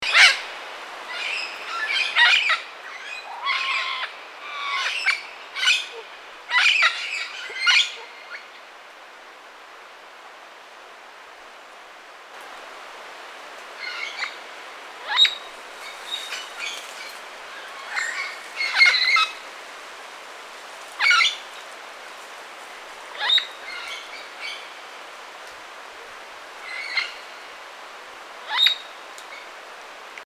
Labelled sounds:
Lilac-crowned Amazon (Amazona finschi)
- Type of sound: call
- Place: Barranca El Choncho, Jalisco, Mexico
- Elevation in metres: 340
- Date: 2015-04-03 09:59